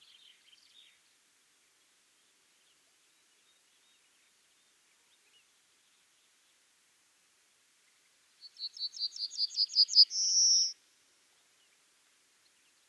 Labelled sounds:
Yellowhammer (Emberiza citrinella)
- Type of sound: song